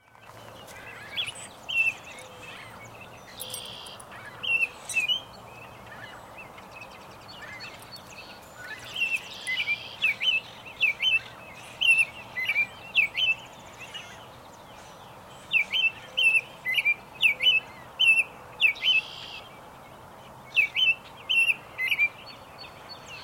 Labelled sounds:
American Robin (Turdus migratorius)
- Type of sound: song
- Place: Peterborough, Peterborough County, Ontario, Canada
- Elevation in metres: 220
- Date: 2015-04-12 07:30
- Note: Additional species may include American Goldfinch. Recorded in parkland and neighbouring retention pond. Robin was singing in tree above me